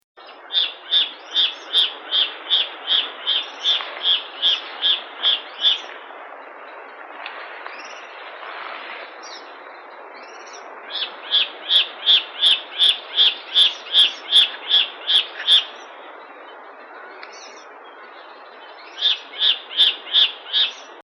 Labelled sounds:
Rwenzori Apalis (Oreolais ruwenzorii)
- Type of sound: alarm call
- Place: Volcanoes National Park, Rwanda
- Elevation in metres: 2759
- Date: 2009-09-26 11:40